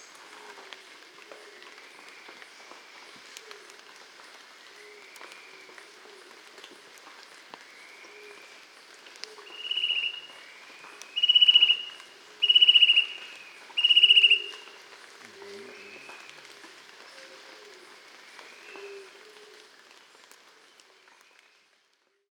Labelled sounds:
Chestnut-breasted Cuckoo (Cacomantis castaneiventris)
- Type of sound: song